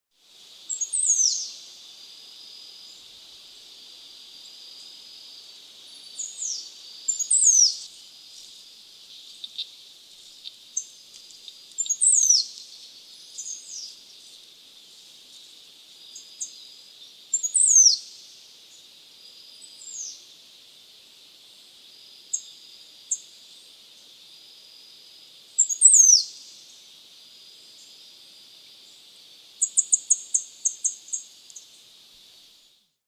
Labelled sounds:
Yellow-throated Tanager (Iridosornis analis)
- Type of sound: song
- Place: San Pedro area, Cuzco, Peru
- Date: 2009-07-30 15:00
- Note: ID certainty 100%. (Archiv. tape 547 side A track 53 seq. A)